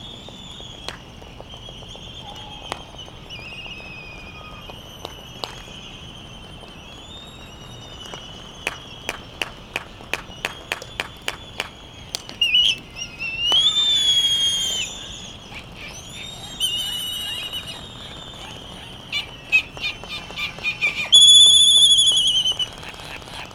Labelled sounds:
Laysan Albatross (Phoebastria immutabilis)